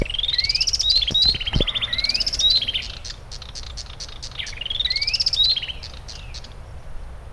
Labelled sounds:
Hunter's Cisticola (Cisticola hunteri)
- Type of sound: song
- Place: Castle Lodge Mount Kenya, Kenya
- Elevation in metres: 2100
- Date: 2023-04-04 08:00